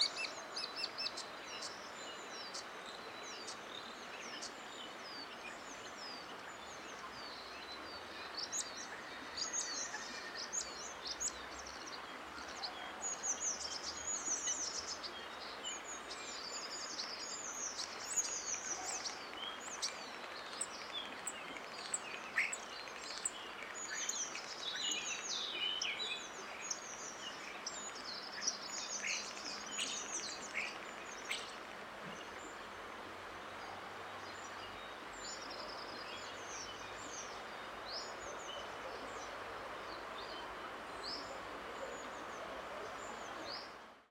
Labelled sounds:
Common Starling (Sturnus vulgaris)